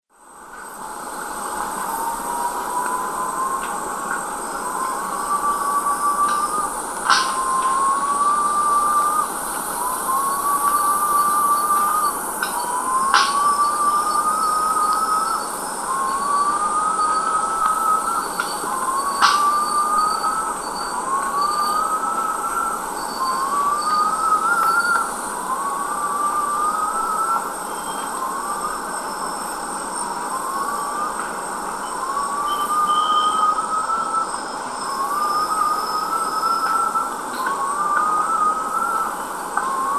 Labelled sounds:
Baudo Guan (Penelope ortoni)
- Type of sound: call
- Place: Esmeraldas: Playa de Oro, foothill zone ca. 7 km E of village, Río Santiago, Ecuador
- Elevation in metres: 150
- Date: 1997-07-25
- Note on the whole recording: Moore et al. 2013: Bird Sounds of Ecuador DVD Faint whistles of an anxious pair perched in the midstory. Edited